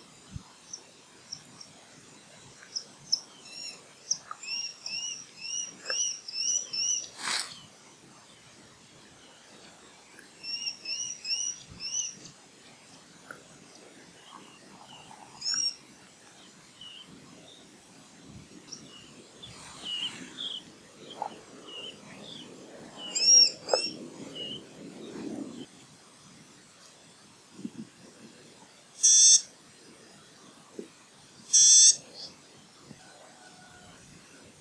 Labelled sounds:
Lazy Cisticola (Cisticola aberrans)
- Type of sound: call